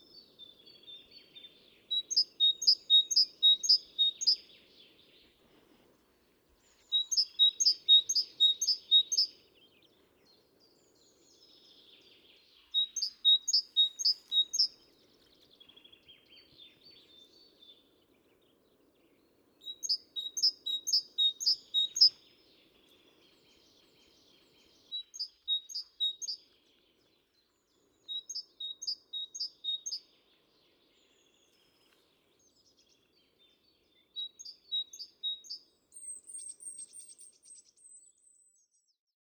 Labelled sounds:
Great Tit (Parus major)
- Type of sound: song